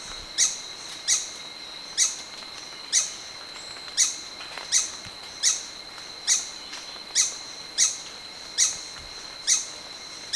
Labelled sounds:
Green Hermit (Phaethornis guy)
- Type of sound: song